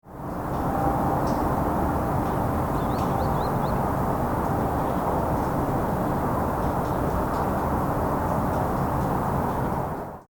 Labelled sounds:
Green Sandpiper (Tringa ochropus)
- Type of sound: flight call, nocturnal flight call
- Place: Pihlajamäki, Helsinki, Uusimaa, Finland
- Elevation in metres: 40
- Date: 2019-08-31 03:20